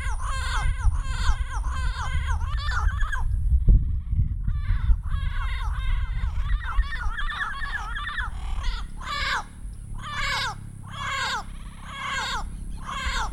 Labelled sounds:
Yellow-naped Amazon (Amazona auropalliata)
- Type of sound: masl approx song